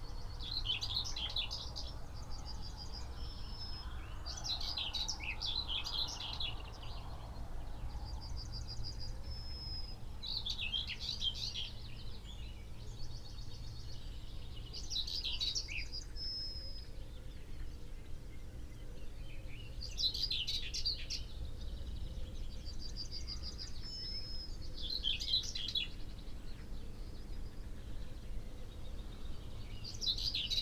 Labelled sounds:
Common Whitethroat (Curruca communis)
- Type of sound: song